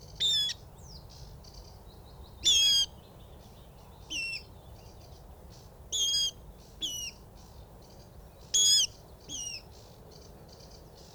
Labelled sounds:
Water Rail (Rallus aquaticus)